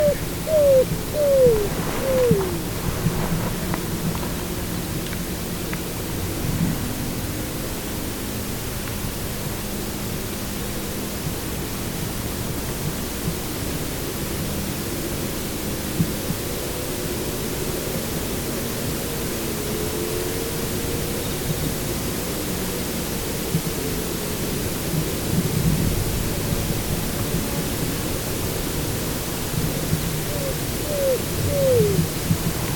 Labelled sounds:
Greater Roadrunner (Geococcyx californianus)
- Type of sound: call
- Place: Bob's Gap, Los Angeles County, California, United States
- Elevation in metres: 1200
- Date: 2018-04-08 09:55
- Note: Recorded at a range of about 50 meters while the bird was perched at the top of a cliff in desert habitat. Equipment: Sony PCM-M10 recorder, Sennheiser ME62 microphone, and a Telinga 0.56 m parabolic dish. Edits: trimmed and normalized to -3 dB